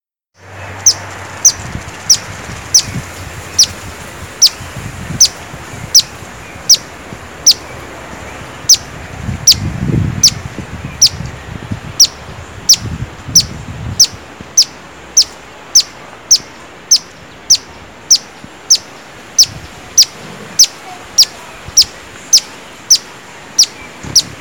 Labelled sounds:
Green-crowned Brilliant (Heliodoxa jacula)
- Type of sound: song
- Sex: male
- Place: San Ramón, Provincia de Alajuela, Costa Rica
- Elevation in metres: 1000
- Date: 2017-04-08 09:00